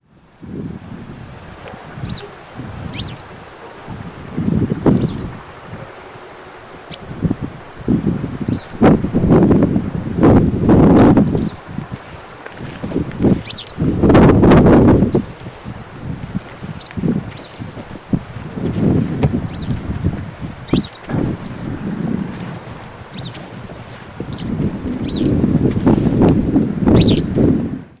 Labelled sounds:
Western Yellow Wagtail (Motacilla flava)
- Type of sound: call
- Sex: male
- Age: adult
- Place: Tazovsky, Tazovsky District, Yamalo-Nenetskiy, Russian Federation
- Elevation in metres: 30
- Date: 2017-07-04 12:30